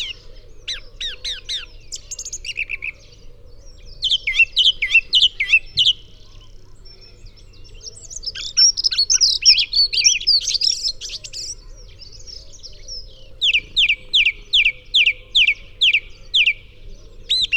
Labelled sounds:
Song Thrush (Turdus philomelos)
- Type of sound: song